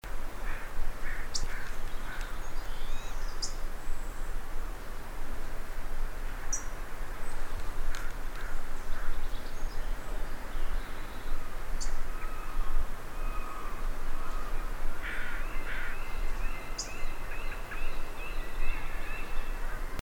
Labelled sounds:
Orange-crowned Warbler (Leiothlypis celata)
- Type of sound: call
- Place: Swan Lake, Victoria, Vancouver Island, BC, Canada
- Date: 2012-09-02 06:27